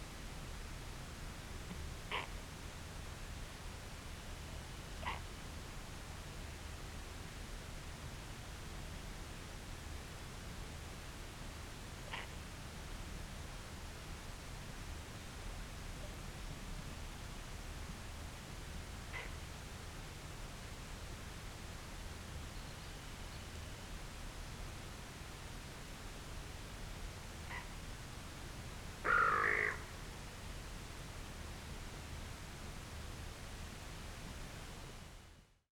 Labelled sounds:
Hoary-headed Grebe (Poliocephalus poliocephalus)
- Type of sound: call